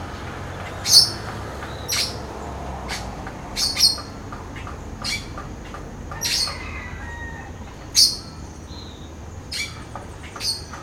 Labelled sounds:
Black-headed Saltator (Saltator atriceps)
- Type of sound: song